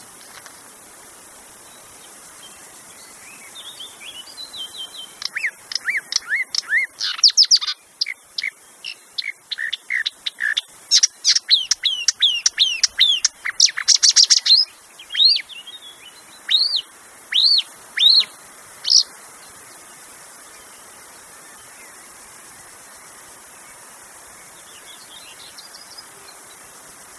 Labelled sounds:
Marsh Warbler (Acrocephalus palustris)
- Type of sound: song